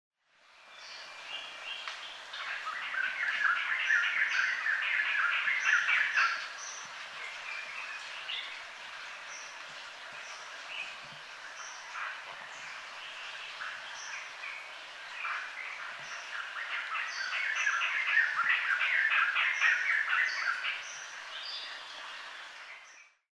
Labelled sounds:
Cabanis's Greenbul (Phyllastrephus cabanisi)
- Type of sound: song
- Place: Mutinondo Wilderness area, Northern Province, Zambia
- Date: 2016-09-14 06:00